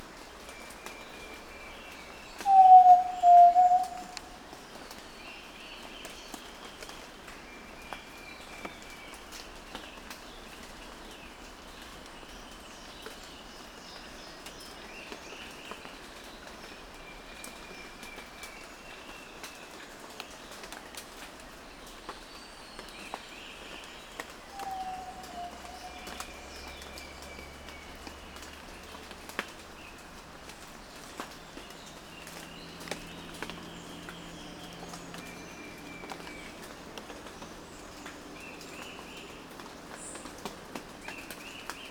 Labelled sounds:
Yellow-legged Tinamou (Crypturellus noctivagus)
- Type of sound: song
- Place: inland from Joinville ('Santo do Pirai'), Santa Catarina [approx location], Brazil
- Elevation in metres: 20
- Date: 2017-10-17 08:33